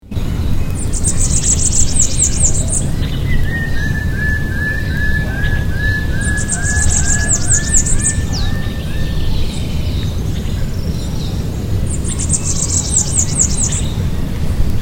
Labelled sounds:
Bananaquit (Coereba flaveola)
- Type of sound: song
- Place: Parque Municipal Nove de Julho, São Paulo, SP, Brazil
- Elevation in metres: 760
- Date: 2009-11-02 08:20